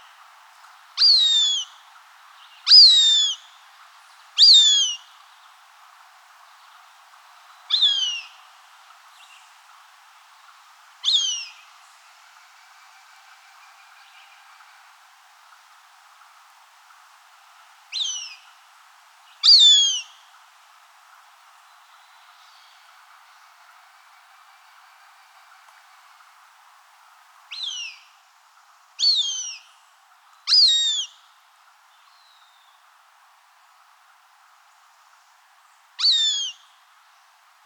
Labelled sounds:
Cooper's Hawk (Accipiter cooperii)
- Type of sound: call
- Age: juvenile
- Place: Lapham Peak, Kettle Moraine State Forest, Wisconsin, United States
- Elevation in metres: 348
- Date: 2010-07-11 08:00
- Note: juvenile was carrying an Eastern Chipmunk in its talons